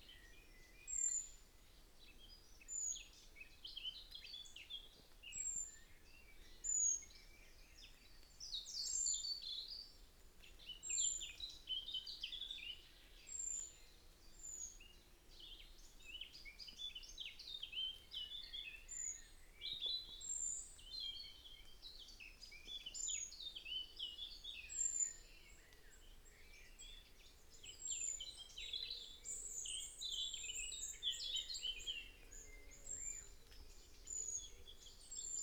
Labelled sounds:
Eurasian Treecreeper (Certhia familiaris)
- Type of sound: call